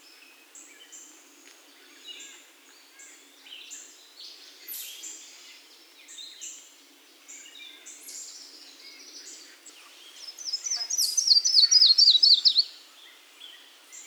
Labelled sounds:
Yellow-throated Warbler (Setophaga dominica)
- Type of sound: song